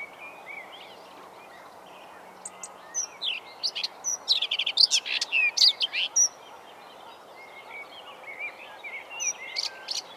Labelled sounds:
Common Whitethroat (Curruca communis)